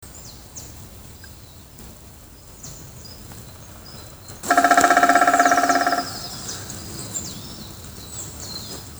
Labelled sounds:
Black Woodpecker (Dryocopus martius)
- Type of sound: drumming
- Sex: female
- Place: Driebergen-Rijsenburg, Utrechtse Heuvelrug, Utrecht, Netherlands
- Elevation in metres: 10
- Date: 2018-02-19 15:00
- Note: Two birds present around nesting tree, the drumming of female recorded